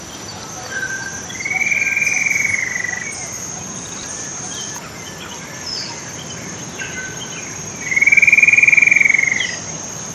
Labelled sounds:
Spot-backed Antwren (Herpsilochmus dorsimaculatus)
- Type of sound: song
- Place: Manaus, Amazonas, Brazil
- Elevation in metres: 110
- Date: 2019-07-31 8:12